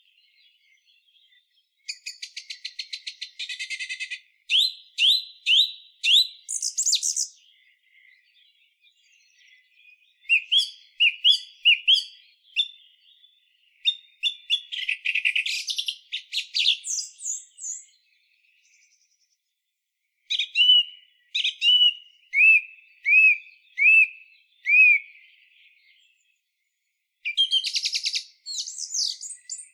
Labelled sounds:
Song Thrush (Turdus philomelos)
- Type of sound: song